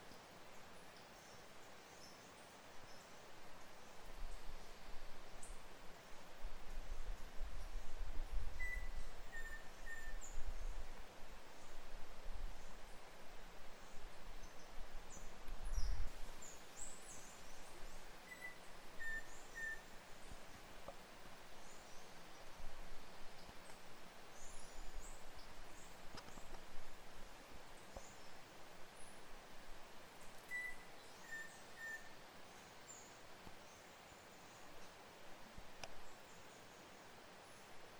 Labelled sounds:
Black-faced Antthrush (Formicarius analis)
- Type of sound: song